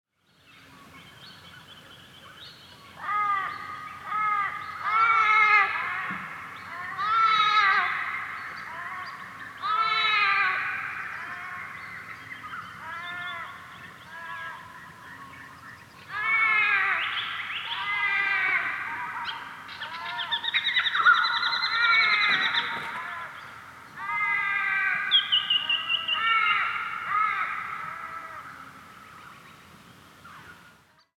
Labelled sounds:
Australian Raven (Corvus coronoides)
- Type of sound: call
- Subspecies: coronoides
- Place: The Pilliga, New South Wales, Australia
- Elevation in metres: 320
- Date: 2020-06-27 07:00